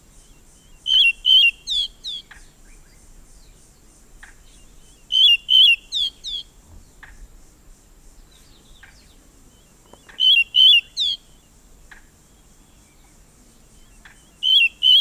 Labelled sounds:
Kurrichane Thrush (Turdus libonyana)
- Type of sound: song